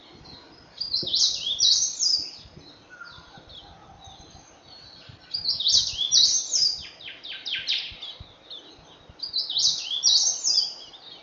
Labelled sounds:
Timor Leaf Warbler (Phylloscopus presbytes)
- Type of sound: song
- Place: camplong Timor, Indonesia
- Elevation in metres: 110
- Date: 1995-09-28 10:00
- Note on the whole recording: Previously uploaded as AV#9004 at Avocet